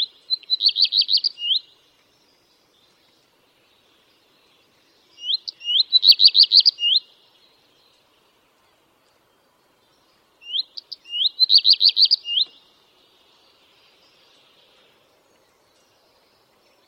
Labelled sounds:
Common Redstart (Phoenicurus phoenicurus)
- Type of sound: Song